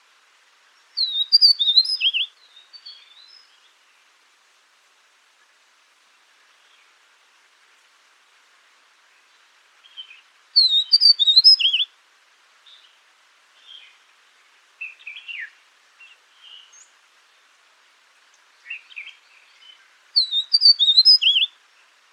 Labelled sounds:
Huet's Fulvetta (Alcippe hueti)
- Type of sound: song
- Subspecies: hueti
- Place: Tai Po Kau, New Territories, Hong Kong, China
- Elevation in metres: 160
- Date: 2004-03-20 10:30
- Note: Evergreen broadleaf secondary forest with understorey. Normalised, 8dB NR, 12dB HP 1kHz